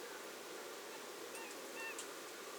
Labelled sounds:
Eurasian Coot (Fulica atra)
- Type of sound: nocturnal flight call
- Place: Montpellier, Hérault, Languedoc-Roussillon, France
- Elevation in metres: 50
- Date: 2020-03-21 20:33